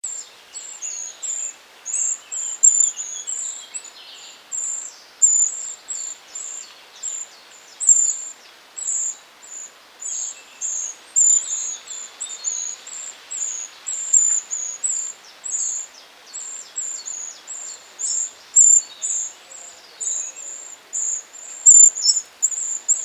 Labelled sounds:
Short-toed Treecreeper (Certhia brachydactyla)
- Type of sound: begging call
- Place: D, NW, LEV, Opladen. Imbacher Weg, Garten und Gartenbrachen, Germany
- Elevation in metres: 80
- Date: 2020-05-14 13:44